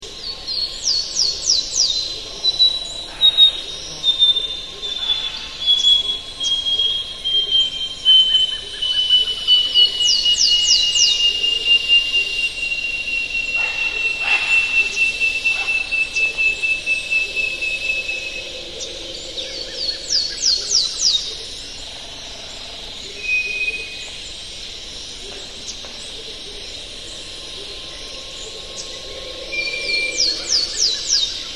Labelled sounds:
Southern Nightingale-Wren (Microcerculus marginatus)
- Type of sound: song
- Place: Serranía Bala, Pilón Lajas Biosphere Reserve, Beni, Bolivia
- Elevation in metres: 350
- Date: 1996-11-06 5:45
- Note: At about 800 m altitude, on top of the serrania